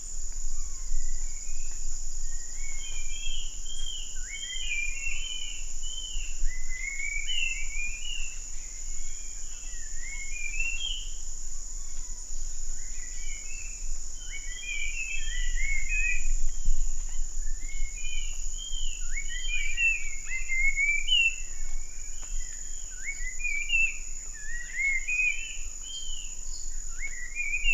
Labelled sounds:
Sulawesi Babbler (Pellorneum celebense)